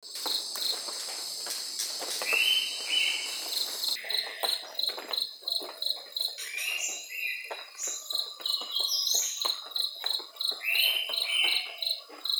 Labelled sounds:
Indian Pitta (Pitta brachyura)
- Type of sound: Droplets falling on tin roofs, song
- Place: Kulgi Nature Camp, Uttara Kannada, Karnataka, India
- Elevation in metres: 500
- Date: 2020-11-17 06:30
- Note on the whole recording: Indian pitta calling as part of the dawn chorus